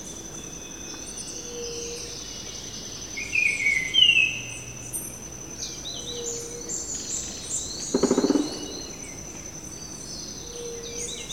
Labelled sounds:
Slate-colored Grosbeak (Saltator grossus)
- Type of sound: song